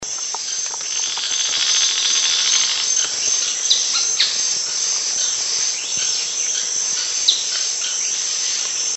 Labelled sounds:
White-bellied Spinetail (Mazaria propinqua)
- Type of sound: song
- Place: Ilha Marchantaria, south of Manaus, Brazil
- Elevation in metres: 20
- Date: 2006-01-30 08:00